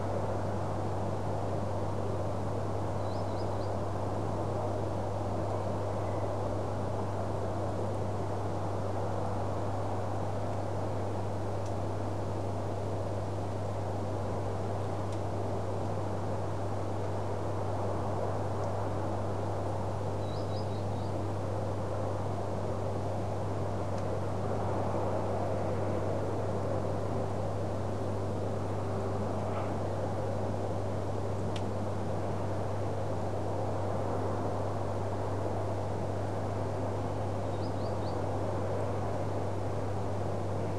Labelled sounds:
Common Sandpiper (Actitis hypoleucos)
- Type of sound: nocturnal flight call, antherpogenic
- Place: Stratford-on-Avon District (near Earlswood), Warwickshire, England, United Kingdom
- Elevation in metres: 140
- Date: 2024-02-27 03:11